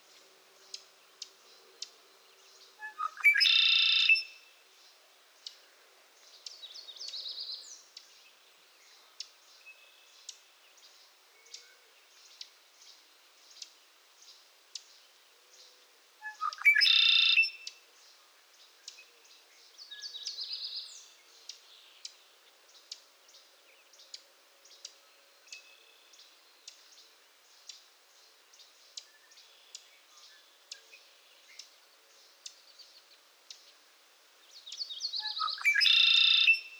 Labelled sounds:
Red-winged Blackbird (Agelaius phoeniceus)